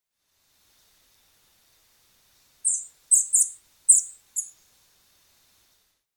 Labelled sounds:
Blue Dacnis (Dacnis cayana)
- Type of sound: Call
- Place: Parque Nacion Iguazu (entrada Garganta del Diablo), Misiones, Argentina
- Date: 2003-03-17